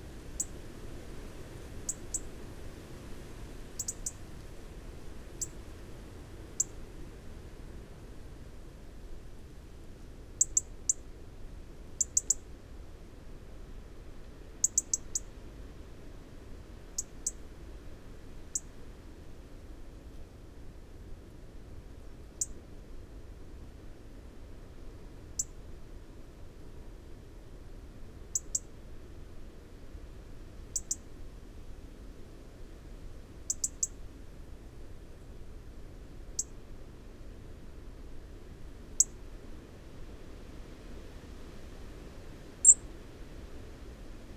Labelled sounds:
European Robin (Erithacus rubecula)
- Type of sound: call